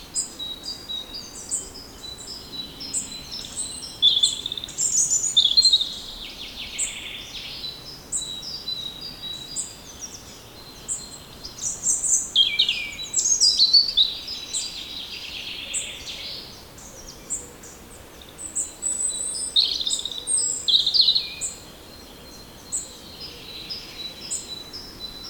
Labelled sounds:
Spotted Flycatcher (Muscicapa striata)
- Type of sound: song
- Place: Kalmthout, Antwerpen, Vlaanderen, Belgium
- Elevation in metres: 20
- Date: 2018-05-26 00:00